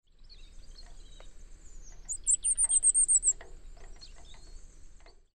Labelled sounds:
Goldcrest (Regulus regulus)
- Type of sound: call
- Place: Cabrita, Terceira, Azores, Portugal
- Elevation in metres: 440
- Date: 2023-09-14 09:00
- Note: Raindrops on parabola